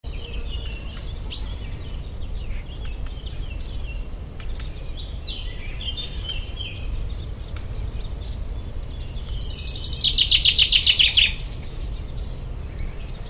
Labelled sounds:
Common Chaffinch (Fringilla coelebs)
- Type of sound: call, song
- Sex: male
- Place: Rossano, Provincia di Cosenza, Calabria, Italy
- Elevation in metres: 0
- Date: 2015-07-31 08:00